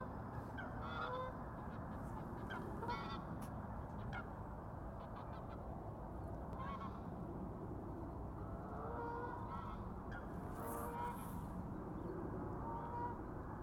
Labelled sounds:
Greylag Goose (Anser anser)
- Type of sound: call, flight call
- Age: adult
- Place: Beddington Farm, London, United Kingdom
- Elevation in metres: 30
- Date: 2021-01-13 15:30
- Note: Adult flying in to roost with Canada Geese - sound recorded in winter using Tascam DR-05x recorder